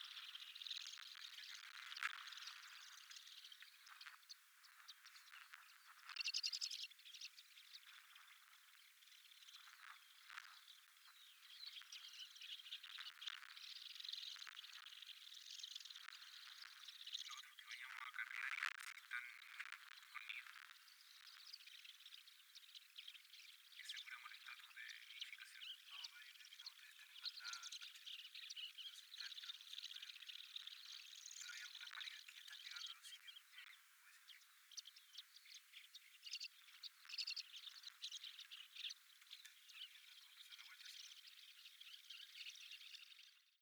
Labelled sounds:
Raimondi's Yellow Finch (Sicalis raimondii)
- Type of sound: song